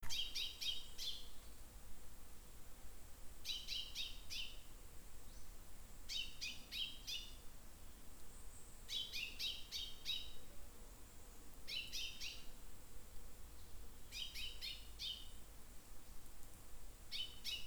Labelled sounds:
Common Chaffinch (Fringilla coelebs)
- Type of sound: call
- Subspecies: canariensis
- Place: Monte de Las Vueltas (Anaga), Tenerife, Canary Islands, Spain
- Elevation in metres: 800
- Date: 2023-09-05 12:00
- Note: There was a bird calling inside the dense laurel forest